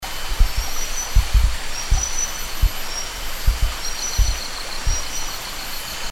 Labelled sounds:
Chestnut-naped Forktail (Enicurus ruficapillus)
- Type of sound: call
- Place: Ulu Mudah, Kedah (nr Earth Lodge), Malaysia
- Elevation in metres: 130
- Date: 2011-11-14 09:20
- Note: Poor recording